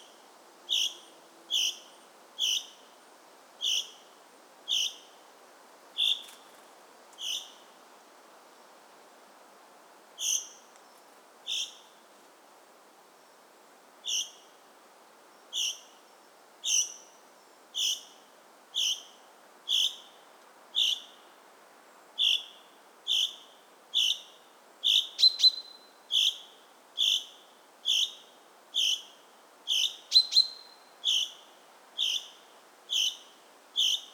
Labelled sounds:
Common Chaffinch (Fringilla coelebs)